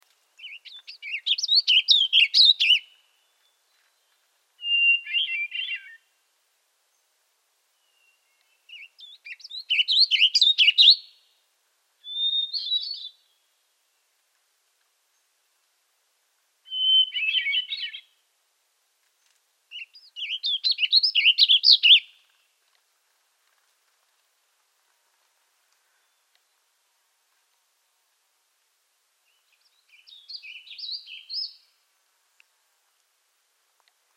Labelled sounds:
Warbling Vireo (Vireo gilvus)
- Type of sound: song
- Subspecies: brewsteri
- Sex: male
- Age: adult
- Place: Blue Lookout Road, White Mountains, Greenlee County, Arizona, United States
- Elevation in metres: 2700
- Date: 2019-05-30 16:15